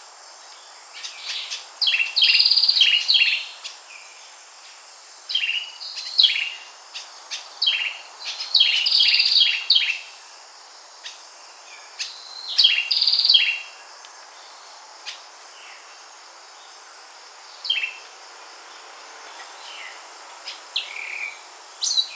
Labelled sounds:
Dark-necked Tailorbird (Orthotomus atrogularis)